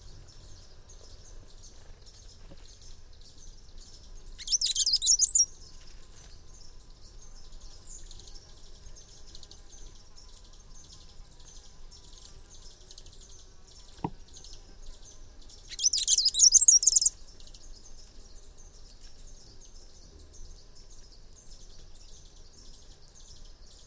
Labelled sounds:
Cinnamon-bellied Flowerpiercer (Diglossa baritula)